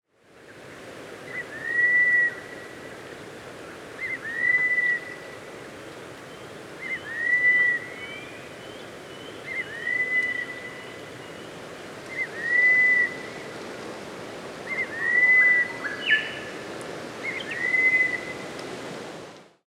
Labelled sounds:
Fan-tailed Cuckoo (Cacomantis flabelliformis)
- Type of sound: call
- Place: Lune River, Huon Valley Council, Tasmania, Australia
- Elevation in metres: 50
- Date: 2020-11-17 17:00